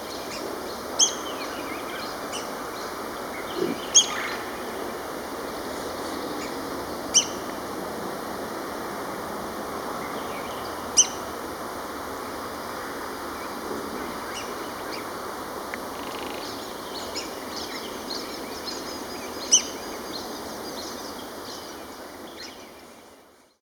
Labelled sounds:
Red-cockaded Woodpecker (Leuconotopicus borealis)
- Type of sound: call